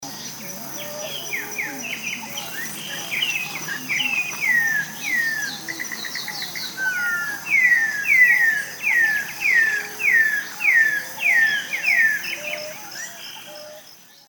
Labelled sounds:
Campo Troupial (Icterus jamacaii)
- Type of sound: song
- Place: Januária, Minas Gerais, Brazil
- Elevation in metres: 554
- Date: 2002-02-10 08:40